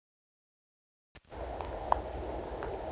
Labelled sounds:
Meadow Pipit (Anthus pratensis)
- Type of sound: call
- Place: Gmina Kotuń (near Niechnabrz), Powiat Siedlecki, Mazowieckie, Poland
- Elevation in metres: 140
- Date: 2022-09-21 13:42
- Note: A flock of circa 15 individuals seen on a meadow by a river and near a forest, in the countryside. When they flushed, they circled the place a couple of times and then dropped into the grass farther off. White outer tail feathers. I heard them make similar calls for much longer than the duration of the recording. Enough for a Meadow Pipit?